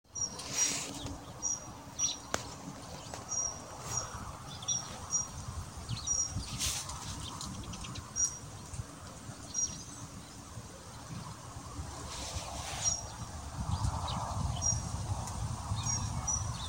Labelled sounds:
Dunnock (Prunella modularis)
- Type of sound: alarm call, call
- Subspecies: modularis
- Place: Kupina, Općina Oprisavci, Brodsko-posavska županija, Croatia
- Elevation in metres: 80
- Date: 2019-10-28 09:30